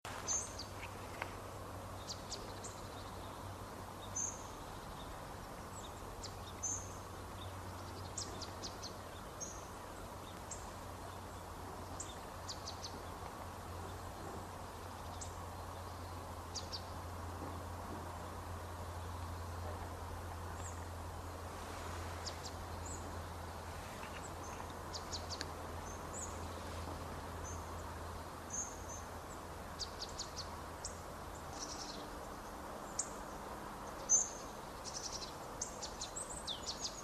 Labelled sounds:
Hawfinch (Coccothraustes coccothraustes)
- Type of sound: call
- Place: Königstuhl Heidelberg, Germany
- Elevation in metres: 550
- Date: 2019-03-20 10:37